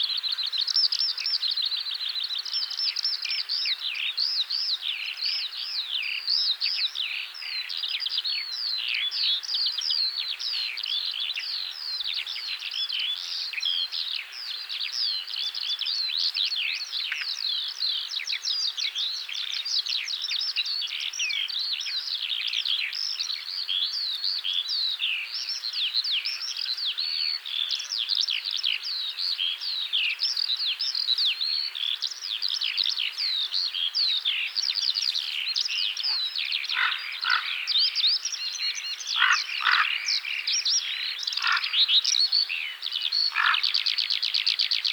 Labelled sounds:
Eurasian Skylark (Alauda arvensis)
- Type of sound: song